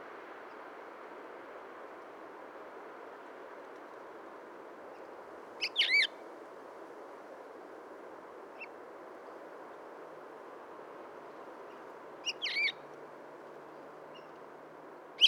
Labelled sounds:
Tenerife Blue Chaffinch (Fringilla teydea)
- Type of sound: call